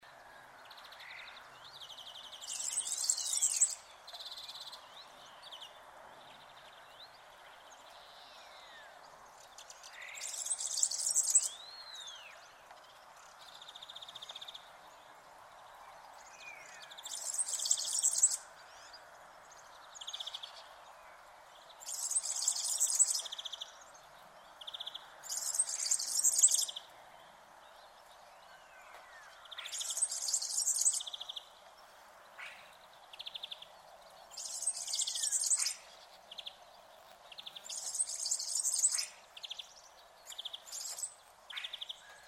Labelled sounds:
European Serin (Serinus serinus)
- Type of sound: song
- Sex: male
- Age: adult
- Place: Sassari, Provincia di Sassari, Sardegna, Italy
- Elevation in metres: 60
- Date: 2023-04-02 10:00